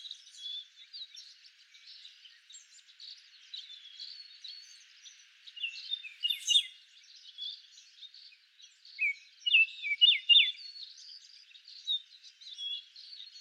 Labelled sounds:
Baltimore Oriole (Icterus galbula)